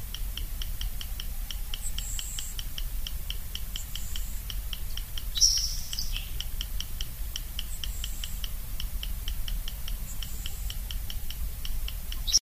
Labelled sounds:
Yellow Rail (Coturnicops noveboracensis)
- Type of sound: song